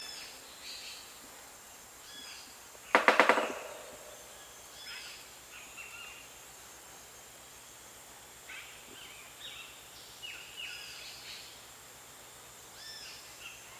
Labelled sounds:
Crimson-crested Woodpecker (Campephilus melanoleucos)
- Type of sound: drumming
- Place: Matoury, La Levée, French Guiana
- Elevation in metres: 10
- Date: 2018-10-12 09:30